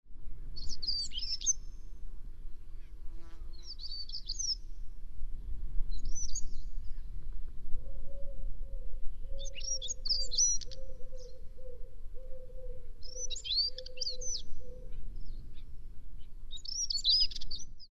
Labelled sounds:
Canary Islands Stonechat (Saxicola dacotiae)
- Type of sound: song
- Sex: male
- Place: Barranco de Rio Cabras, Fuerteventura, Canary Islands, Spain
- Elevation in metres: 90
- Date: 2023-12-06 13:00